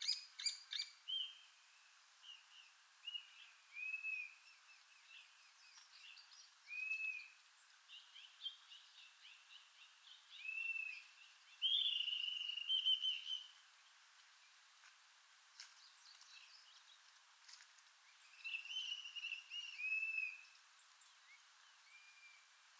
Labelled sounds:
Dusky-capped Flycatcher (Myiarchus tuberculifer)